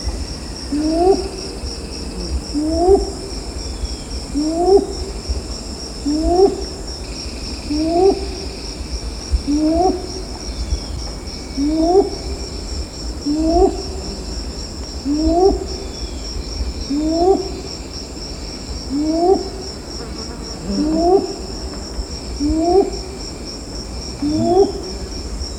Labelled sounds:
Red-billed Ground Cuckoo (Neomorphus pucheranii)
- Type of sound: song